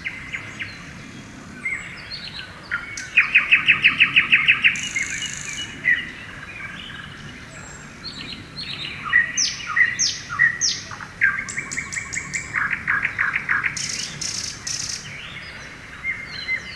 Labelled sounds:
Thrush Nightingale (Luscinia luscinia)
- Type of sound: song